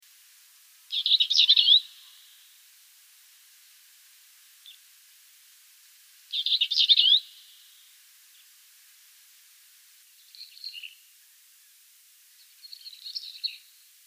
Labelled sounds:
Bell's Vireo (Vireo bellii)
- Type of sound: song
- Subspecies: pusillus
- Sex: male
- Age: adult
- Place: Jaraguay, Ensenada, Baja California, Mexico
- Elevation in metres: 700
- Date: 2021-04-19 08:47
- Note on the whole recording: not seen; in scrub along a wash; two songs before it went quiet; interval shortened at 0:10 for more songs